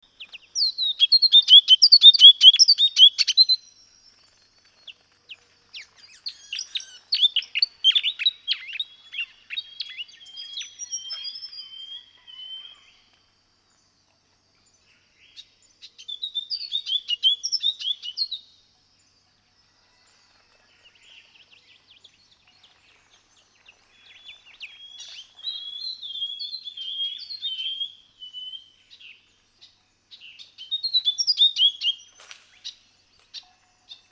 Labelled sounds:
Grey Fantail (Rhipidura albiscapa)
- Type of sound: song
- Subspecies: bulgeri
- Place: Parc les Grandes Fougeres, France
- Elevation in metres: 440
- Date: 2015-12-18 07:20
- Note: songs from a single bird flitting around just above eye level at the edge of tall but disturbed forest